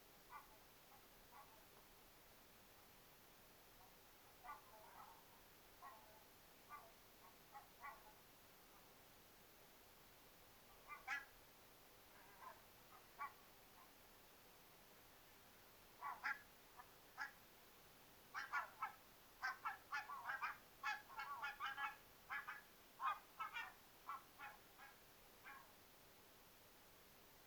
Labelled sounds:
Barnacle Goose (Branta leucopsis)
- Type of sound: nocturnal flight call